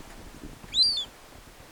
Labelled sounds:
Water Thick-knee (Burhinus vermiculatus)
- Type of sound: call
- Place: Kilombero river (sailing on the river), near Ifakara bridge, Ulanga, Morogoro Region, Tanzania
- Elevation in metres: 245
- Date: 2019-06-29 10:15